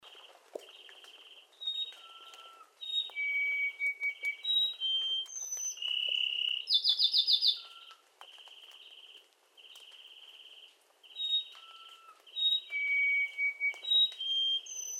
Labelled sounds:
Chestnut-breasted Wren (Cyphorhinus thoracicus)
- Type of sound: song
- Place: ECOAN Lodge, Abra Patricia, San Martin, Peru
- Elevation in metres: 2200
- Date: 2014-08-05 17:30
- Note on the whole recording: Song in response to playback from one of three birds (same as in XC277132) perched <1m of ground in dense undergrowth in humid temperate forest on ridgetop